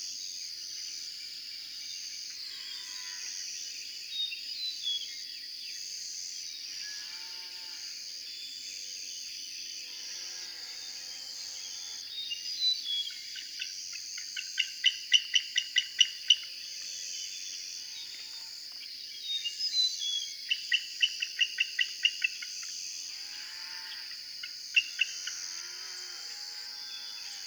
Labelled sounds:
Bald Eagle (Haliaeetus leucocephalus)
- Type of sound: call